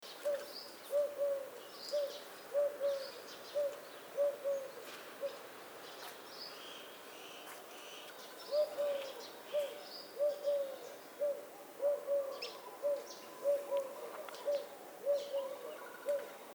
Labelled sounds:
Eurasian Collared Dove (Streptopelia decaocto)
- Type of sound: call
- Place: Rajkot, Rajkot, Gujarat, India
- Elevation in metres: 140
- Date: 2018-11-25 10:30